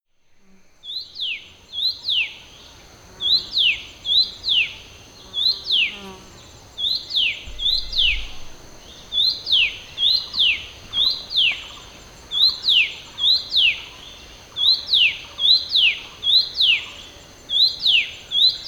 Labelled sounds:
Buff-breasted Babbler (Pellorneum tickelli)
- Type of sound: song
- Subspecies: tickelli
- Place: Thikhong Substation, Thung Yai Naresuan Wildlife Sanctuary, Thailand
- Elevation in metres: 800
- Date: 2017-04-17 07:30